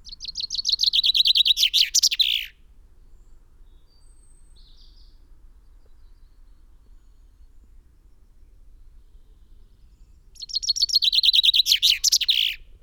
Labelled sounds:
Common Chaffinch (Fringilla coelebs)
- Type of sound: song